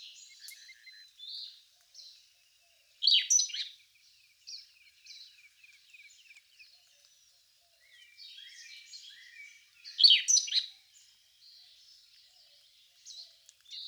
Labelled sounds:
Orange-billed Nightingale-Thrush (Catharus aurantiirostris)
- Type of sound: song